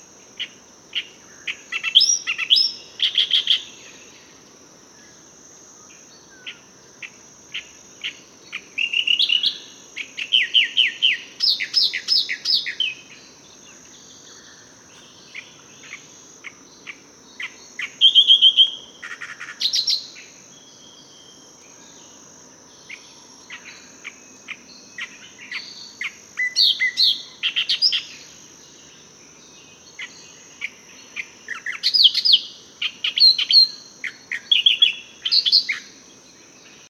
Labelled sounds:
Australian Reed Warbler (Acrocephalus australis)
- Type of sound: song